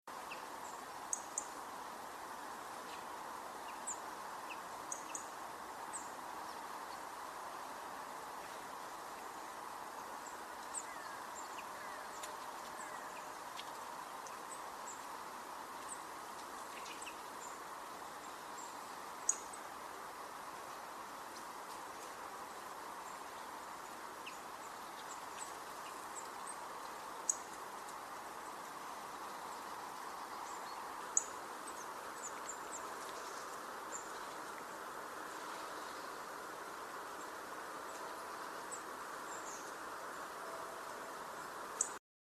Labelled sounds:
European Robin (Erithacus rubecula)
- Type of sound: call
- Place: Heiligenberg (Heidelberg), Karlsruhe, Baden-Württemberg, Germany
- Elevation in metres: 440
- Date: 2018-12-27 09:46